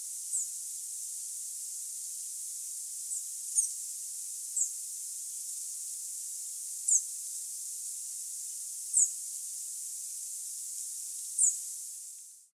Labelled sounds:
Blue Dacnis (Dacnis cayana)
- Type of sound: song